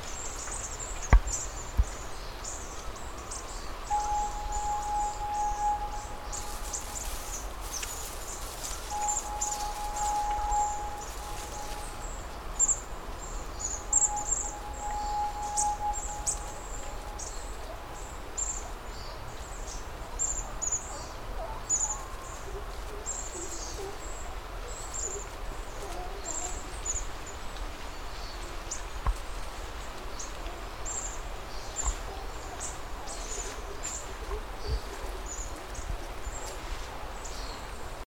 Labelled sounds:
American Bushtit (Psaltriparus minimus)
- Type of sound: call